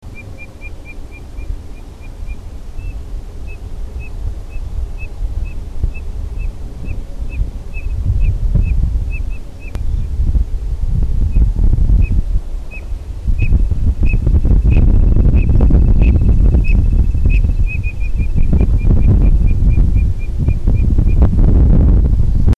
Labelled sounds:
Spotted Nothura (Nothura maculosa)
- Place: Morrinhos, Goiás State, Brazil
- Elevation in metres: 790
- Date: 2007-06-17 07:15